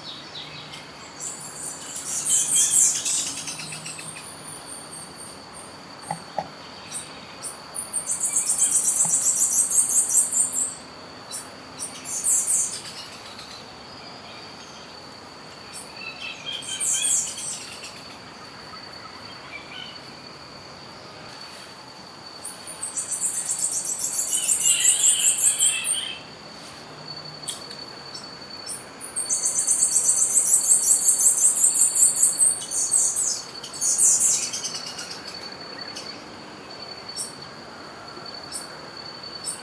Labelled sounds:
Grey-headed Tanager (Eucometis penicillata)